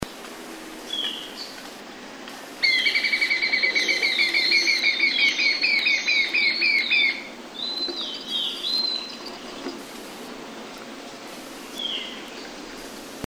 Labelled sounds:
Green-tailed Jacamar (Galbula galbula)
- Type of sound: call
- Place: Anavilhanas Archipelago, Amazonas, Brazil
- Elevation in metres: 10
- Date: 2001-07-03 09:42
- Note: flooded igapó forest